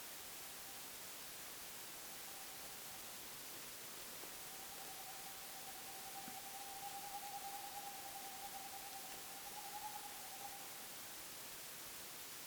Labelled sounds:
Boreal Owl (Aegolius funereus)
- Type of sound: song
- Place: Grande-Rivière Château, Jura, Bourgogne-Franche-Comté, France
- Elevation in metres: 1100
- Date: 2021-03-30 21:00